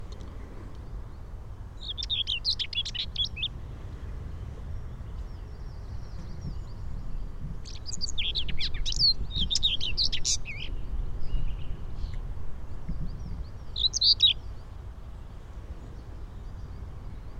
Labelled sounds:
Common Whitethroat (Curruca communis)
- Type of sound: imitation, song
- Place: Ireland (near Courtown), Wexford, County Wexford, Ireland
- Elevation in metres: 10
- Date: 2021-05-26 13:00
- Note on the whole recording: Mimicry of Crested/Theklas Lark